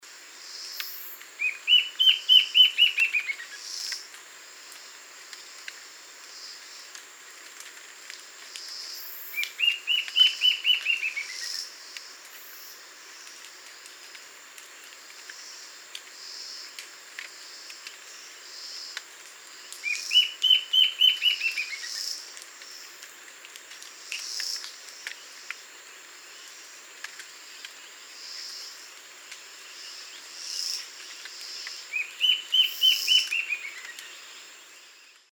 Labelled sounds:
Parker's Antbird (Cercomacroides parkeri)
- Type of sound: song
- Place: Montezuma Peak Road, Pueblo Rico, Risaralda, W Andes - Tatama National Park, Colombia
- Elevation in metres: 1450
- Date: 2012-04-22 17:31
- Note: Single bird in secondary growth